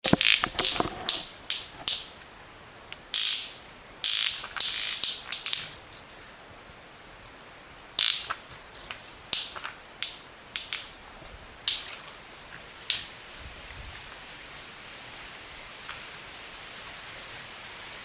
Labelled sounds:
White-bearded Manakin (Manacus manacus)
- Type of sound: call, song
- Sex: female, male
- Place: Reserva Ecológica de Guapi Açu (REGUA), RJ, Brazil
- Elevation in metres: 30
- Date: 2017-09-04 12:30
- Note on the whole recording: Lek of at least 6 males and one female with birds from about 15-30ft away, with wing snaps and whirrs being the primary sounds heard. All the various calls in the recording are from manakins